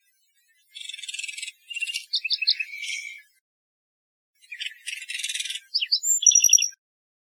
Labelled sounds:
Black-throated Sparrow (Amphispiza bilineata)
- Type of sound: song
- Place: Tucson, Pima County, Arizona, United States
- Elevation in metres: 800
- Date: 2017-06-26 18:00